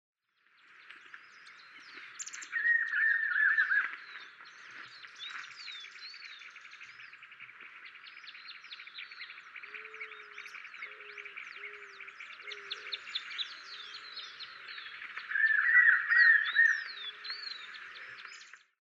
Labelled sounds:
Chaco Puffbird (Nystalus striatipectus)
- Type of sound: song
- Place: North of Cafayate, Salta, Argentina
- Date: 2013-10-14 09:00
- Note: Also: Eared Dove